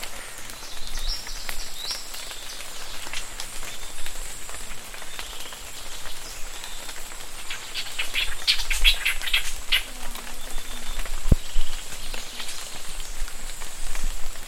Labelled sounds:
Stripe-backed Wren (Campylorhynchus nuchalis)